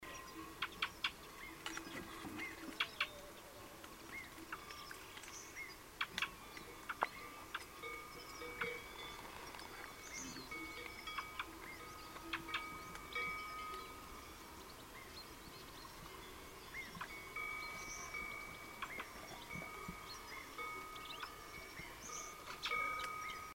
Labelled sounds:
Ring Ouzel (Turdus torquatus)
- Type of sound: call
- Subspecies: alpestris
- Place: Champéry, Monthey, Valais, Switzerland
- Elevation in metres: 1700
- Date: 2003-09-21 08:00